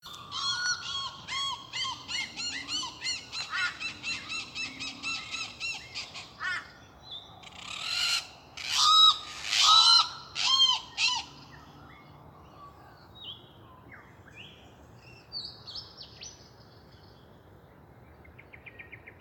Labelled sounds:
Channel-billed Cuckoo (Scythrops novaehollandiae)
- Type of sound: call
- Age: adult
- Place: Aspley, Brisbane City, Queensland, Australia
- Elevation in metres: 30
- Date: 2019-12-06 05:32
- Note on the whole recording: three birds calling in flight; chased by Torresian Crow Collurincla harmonica at 0:11. Rufous fantail 0:16. Lewin's honeyeater 0:18. Torresian crow 0:26. Grey butcherbird e.g. 0:37. Rainbow lorikeet 0:52. Noisy miner flock alarm calls from 0:27